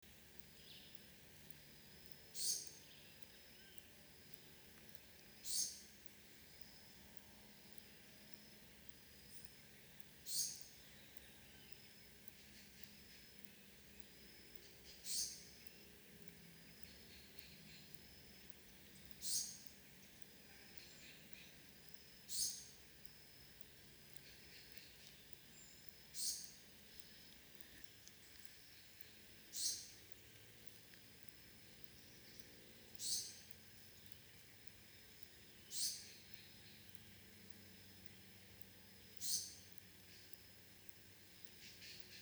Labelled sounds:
Black-cheeked Gnateater (Conopophaga melanops)
- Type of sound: call
- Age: adult
- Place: Bertioga, São Paulo, Brazil
- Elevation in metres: 10
- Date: 2021-11-04 08:00